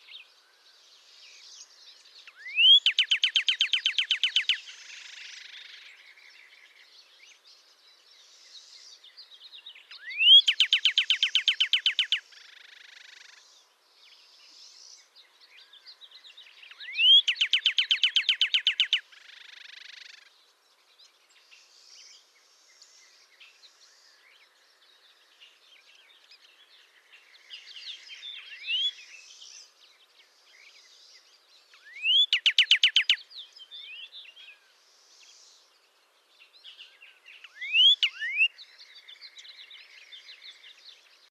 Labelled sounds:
Pyrrhuloxia (Cardinalis sinuatus)
- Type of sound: song